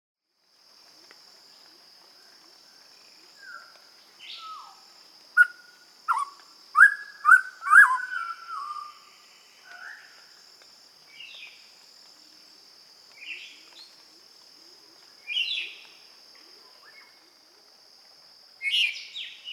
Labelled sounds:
Hooded Pitohui (Pitohui dichrous)
- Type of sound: call, song
- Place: Agogo Range, Southern Highlands Province, Papua New Guinea
- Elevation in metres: 1400
- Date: 2022-09-17 07:00
- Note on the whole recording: Two birds present